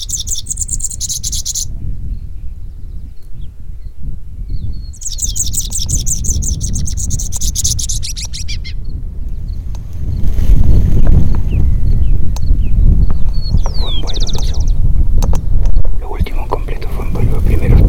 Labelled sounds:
Greater Yellow Finch (Sicalis auriventris)
- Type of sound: song